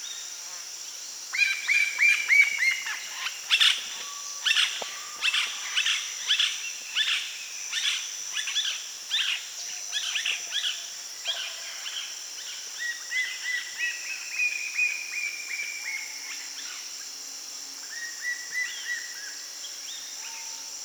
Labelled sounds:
Cream-colored Woodpecker (Celeus flavus)
- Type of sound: call, song, subsong
- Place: Monte Alto, Departamento de Pando, Bolivia
- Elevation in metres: 280
- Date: 2022-09-22 07:25